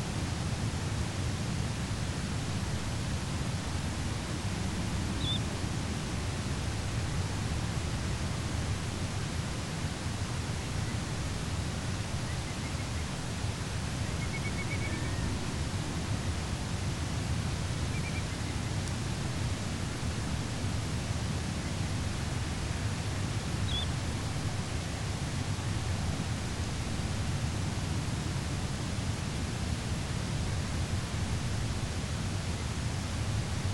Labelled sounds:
Eurasian Whimbrel (Numenius phaeopus)
- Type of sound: nocturnal flight call